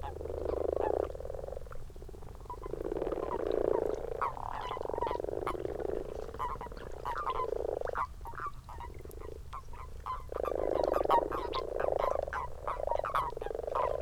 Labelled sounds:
Common Frog (Rana temporaria)
- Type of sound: advertisement call